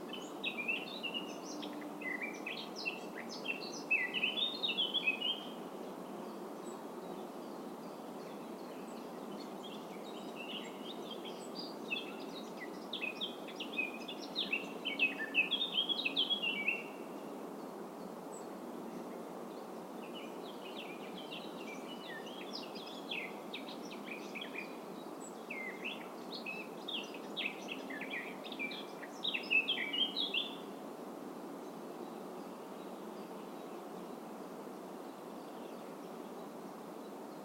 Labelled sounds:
Eurasian Blackcap (Sylvia atricapilla)
- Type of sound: song